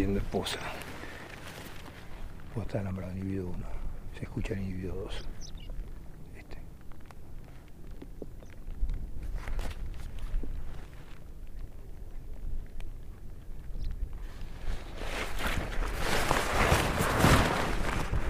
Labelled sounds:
Hellmayr's Pipit (Anthus hellmayri)
- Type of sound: song